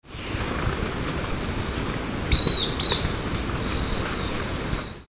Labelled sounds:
Tumbes Pewee (Contopus punensis)
- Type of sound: call
- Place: Guayas: 13.5 km N Salanguillo, Ecuador
- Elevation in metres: 620
- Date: 1992-07-19 09:35